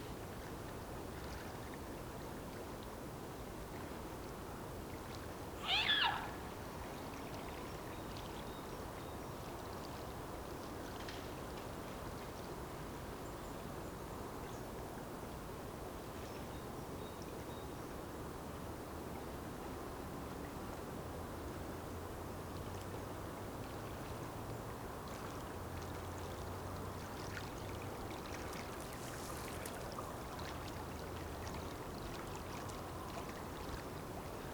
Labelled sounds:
Mute Swan (Cygnus olor)
- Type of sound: call